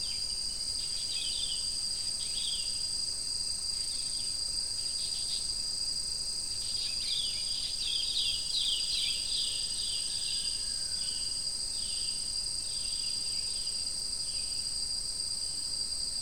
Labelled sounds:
Black-collared Lovebird (Agapornis swindernianus)
- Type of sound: call
- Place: Lompole, Bandundu, Mai-Ndombe, Congo (Democratic Republic)
- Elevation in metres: 360
- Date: 2023-02-02
- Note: A few birds eating fruits in a Ficus, flying away at the end of the recording